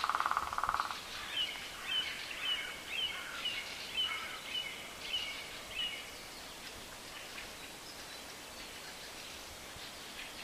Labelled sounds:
Lesser Spotted Woodpecker (Dryobates minor)
- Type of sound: drumming